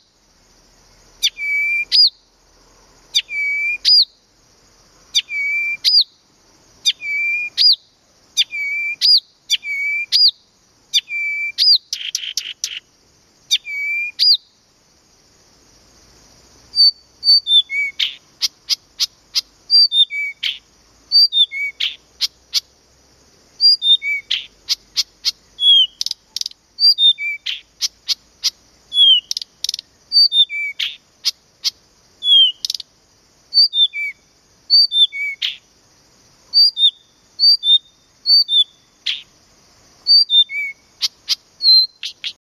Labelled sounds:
Blyth's Reed Warbler (Acrocephalus dumetorum)